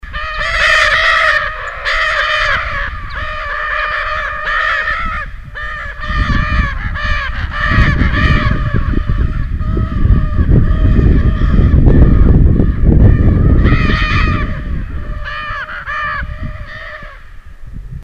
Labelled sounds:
Lear's Macaw (Anodorhynchus leari)
- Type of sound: flight call
- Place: Canudos, Bahia, Brazil
- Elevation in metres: 400
- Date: 2012-11-25 05:00